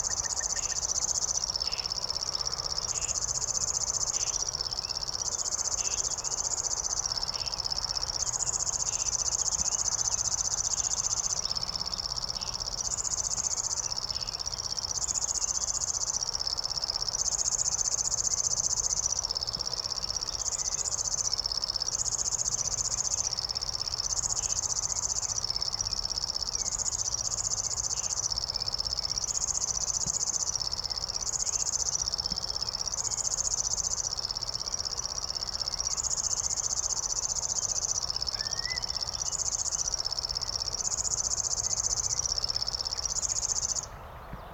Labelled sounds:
River Warbler (Locustella fluviatilis)
- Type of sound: song